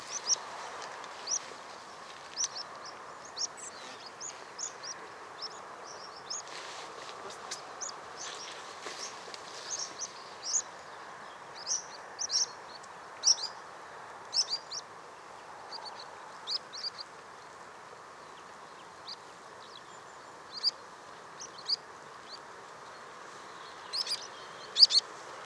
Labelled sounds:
Water Pipit (Anthus spinoletta)
- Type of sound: flight call, various calls
- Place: Biscarrosse, Landes, Nouvelle-Aquitaine, France
- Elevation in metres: 20
- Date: 2019-10-27 08:00